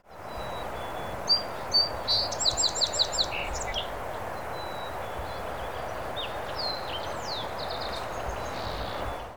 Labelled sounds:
Song Sparrow (Melospiza melodia)
- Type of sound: song
- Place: Conejos River, Antonito, Conejos County, Colorado, United States
- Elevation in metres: 2600
- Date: 2016-06-12 07:50
- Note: Two different birds singing from marshy area next two the Conejos river. They were about 8 feet up